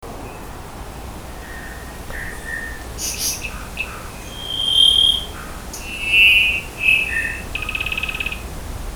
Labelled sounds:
Cuban Solitaire (Myadestes elisabeth)
- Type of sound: song
- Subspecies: elisabeth
- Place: Sendero Maravillas de Vinales, Cuba
- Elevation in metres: 150
- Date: 2014-11-27 08:00
- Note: Wooded area on limestone